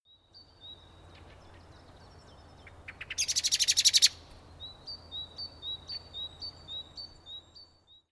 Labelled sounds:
Common Blackbird (Turdus merula)
- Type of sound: alarm call
- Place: Ruotila, Kouvola, Kymenlaakso, Finland
- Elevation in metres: 40
- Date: 2017-05-13 05:15